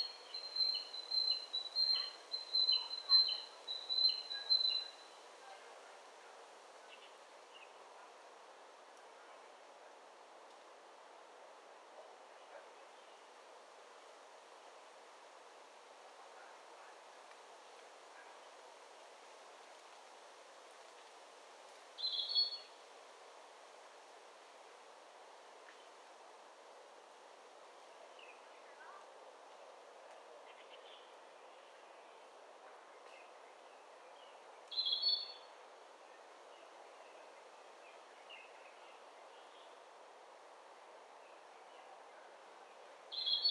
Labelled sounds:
Narcissus Flycatcher (Ficedula narcissina)
- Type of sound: song